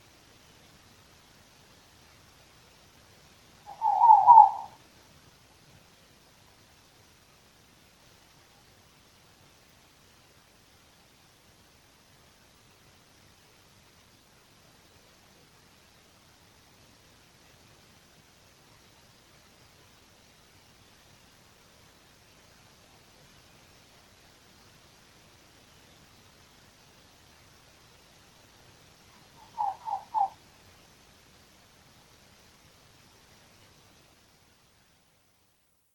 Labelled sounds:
Tawny Owl (Strix aluco)
- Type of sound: call